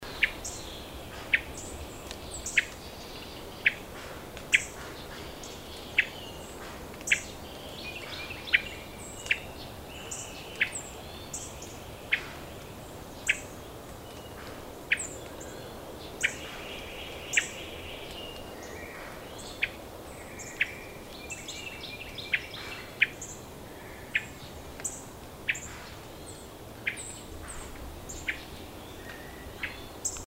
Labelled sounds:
Hermit Thrush (Catharus guttatus)
- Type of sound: call
- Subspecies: faxoni
- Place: Seven Islands Wildlife Refuge, Knoxville, Tennessee, United States
- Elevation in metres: 200
- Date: 2011-10-26
- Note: Calling from woods next to the road